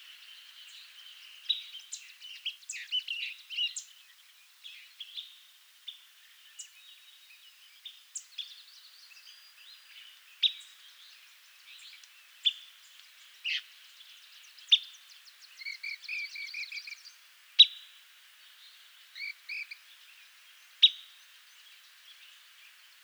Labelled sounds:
Alder Flycatcher (Empidonax alnorum)
- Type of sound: call